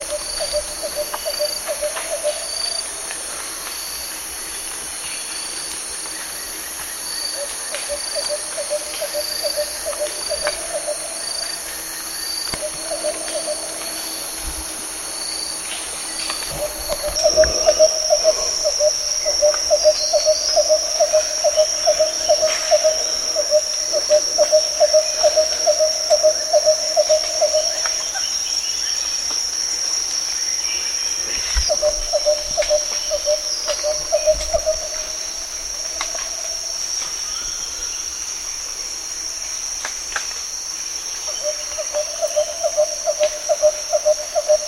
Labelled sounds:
Golden-whiskered Barbet (Psilopogon chrysopogon)
- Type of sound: song
- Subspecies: laeta
- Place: Taman Negara, Pahang, Malaysia
- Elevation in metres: 100
- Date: 2013-09-10 13:30